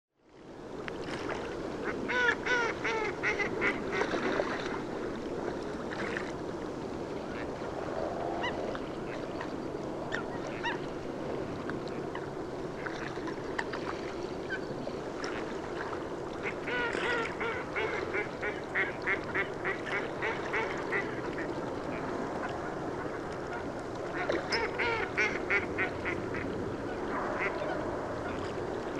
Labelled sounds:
Gadwall (Mareca strepera)
- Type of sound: call
- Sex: female
- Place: Réserve Naturelle Du Haut Geer (near Geer), Liège, Wallonie, Belgium
- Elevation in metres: 130
- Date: 2021-01-22 15:00